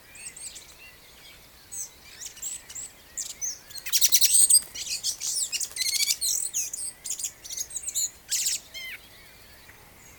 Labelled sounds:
Redwing (Turdus iliacus)
- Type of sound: song
- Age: adult
- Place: Arrondissement de Guingamp (near Tréméven), Côtes-d'Armor, Bretagne, France
- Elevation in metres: 60
- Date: 2023-04-07 07:30
- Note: Very surprising this last thrush which sings